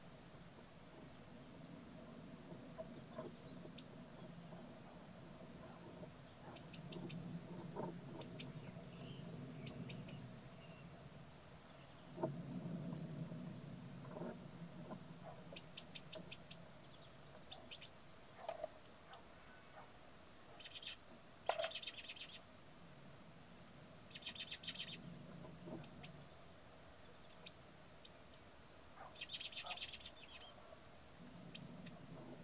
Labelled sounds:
Eurasian Blue Tit (Cyanistes caeruleus)
- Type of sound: call